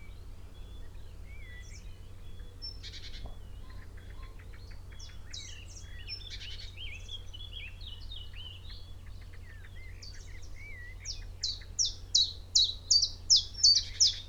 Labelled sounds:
Common Chiffchaff (Phylloscopus collybita)
- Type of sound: song